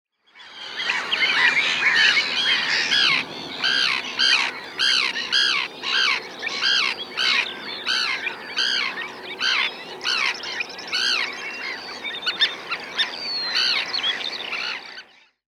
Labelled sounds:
Common Tern (Sterna hirundo)
- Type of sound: call
- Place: Maldon District, Essex, England, United Kingdom
- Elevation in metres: 0
- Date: 2022-05-04 10:00